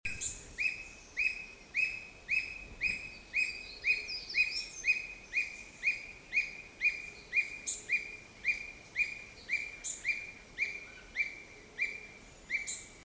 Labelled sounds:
Squirrel Cuckoo (Piaya cayana)
- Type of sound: call
- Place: Atibaia, SP, Brazil
- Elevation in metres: 800
- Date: 2013-08-12 10:30